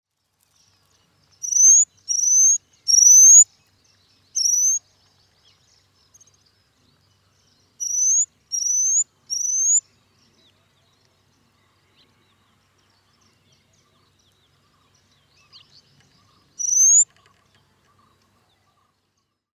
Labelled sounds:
Jerdon's Bush Lark (Mirafra affinis)
- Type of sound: song
- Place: Hessaraghatta Kere, Karnataka, India
- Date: 2019-04-03 6:12